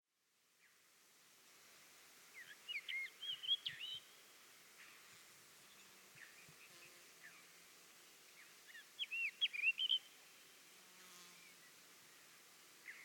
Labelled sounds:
Common Rock Thrush (Monticola saxatilis)
- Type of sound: song
- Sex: male
- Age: adult
- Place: Berguedà (near La Molina), Girona, Catalunya, Spain
- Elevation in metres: 1900
- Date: 2022-05-14 11:30